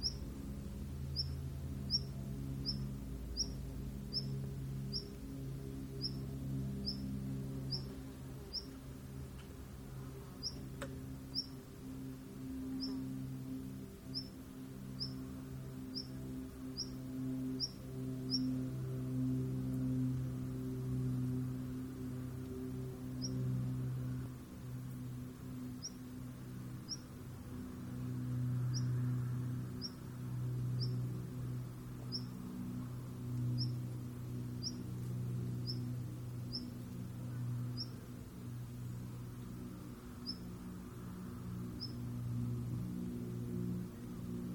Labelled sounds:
Black Redstart (Phoenicurus ochruros)
- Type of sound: call